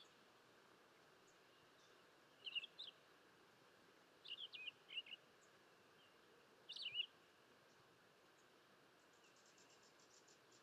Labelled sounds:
Townsend's Solitaire (Myadestes townsendi)